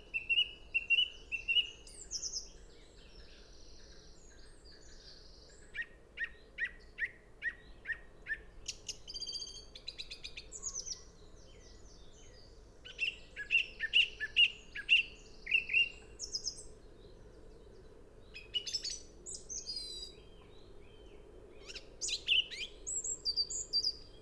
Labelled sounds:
Song Thrush (Turdus philomelos)
- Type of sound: song